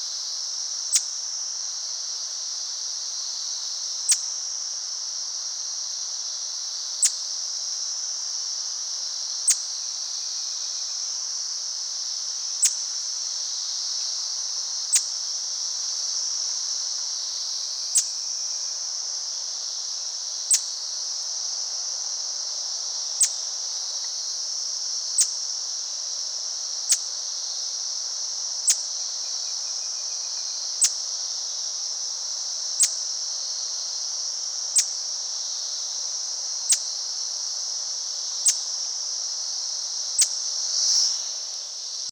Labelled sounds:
Scaly-breasted Cupwing (Pnoepyga albiventer)
- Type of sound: call